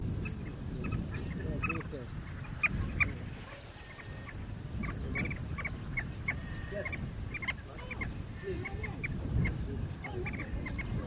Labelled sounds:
Pallas's Sandgrouse (Syrrhaptes paradoxus)
- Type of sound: call, flight call
- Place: Baatsagaan, Bayankhongor, Mongolia
- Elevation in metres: 1300
- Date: 2017-05-26 09:00